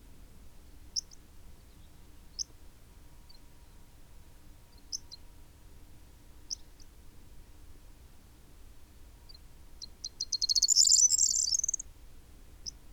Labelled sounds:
Corn Bunting (Emberiza calandra)